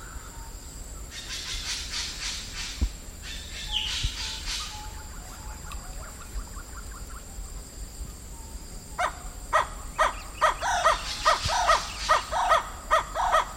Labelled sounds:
Spangled Kookaburra (Dacelo tyro)